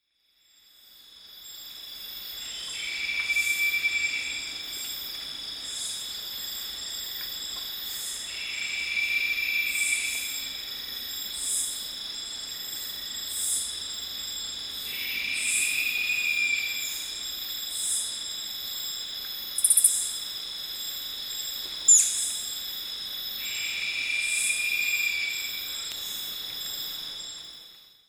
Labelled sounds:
Lesser Sooty Owl (Tyto multipunctata)
- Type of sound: call
- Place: Mt Lewis, Atherton Tableland, Qld, Australia
- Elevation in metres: 1000
- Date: 2013-11-08 05:00
- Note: Insects and bat calls also